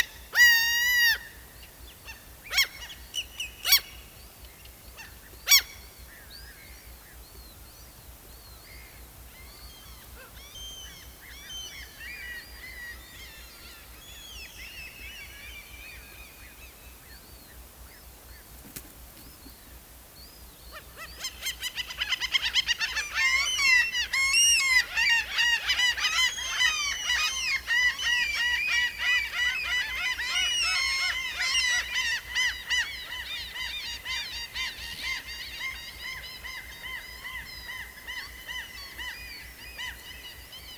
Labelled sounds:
Common Gull (Larus canus)